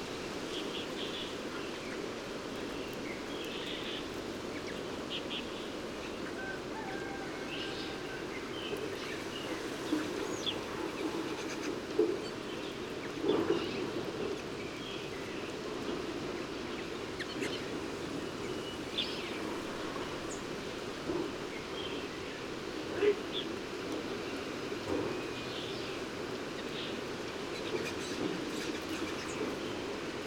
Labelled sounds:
Brambling (Fringilla montifringilla)
- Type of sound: call